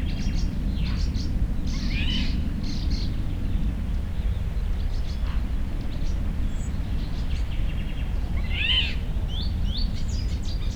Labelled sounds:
Eurasian Golden Oriole (Oriolus oriolus)
- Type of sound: call
- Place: Arrondissement de Bastogne (near Gouvy), Luxembourg, Région Wallonne, Belgium
- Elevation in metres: 440
- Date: 2023-05-29 06:00